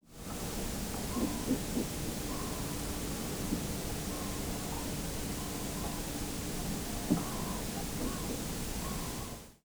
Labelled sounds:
Ural Owl (Strix uralensis)
- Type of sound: alarm call
- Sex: female
- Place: Grystaviken, Enköping, Uppsala län, Sweden
- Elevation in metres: 0
- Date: 2022-03-12 19:13
- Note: Near lake in open farmland